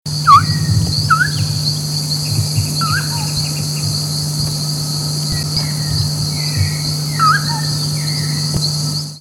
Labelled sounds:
Short-tailed Nighthawk (Lurocalis semitorquatus)
- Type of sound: call
- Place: Alto Ribeira State Park (PETAR), São Paulo State, Brazil
- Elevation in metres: 500
- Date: 2008-10-30 19:00
- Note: Bird flying and call over the forest